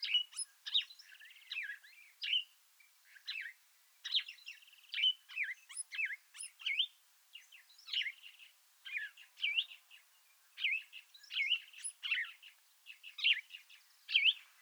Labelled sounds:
Grey Vireo (Vireo vicinior)
- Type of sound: song